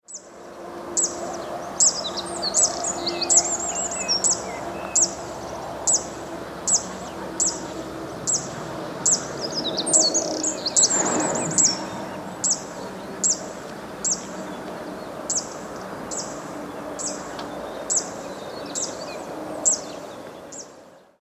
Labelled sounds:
Zitting Cisticola (Cisticola juncidis)
- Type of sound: flight call
- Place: Pinal do marqués, Brañas de Laíño, Dodro, A Coruña, Galicia, Spain
- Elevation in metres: 10
- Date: 2020-07-01 09:30